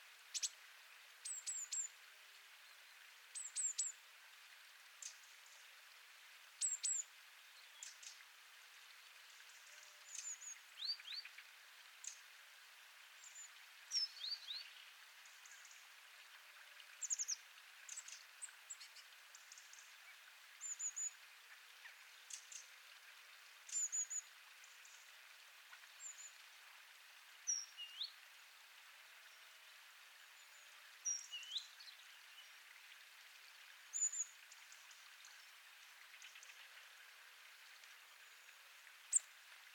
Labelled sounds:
Great Tit (Parus major)
- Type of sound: call
- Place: Underhill Farm, Peak National Park, Staffordshire, England, United Kingdom
- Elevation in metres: 340
- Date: 2017-10-30 08:00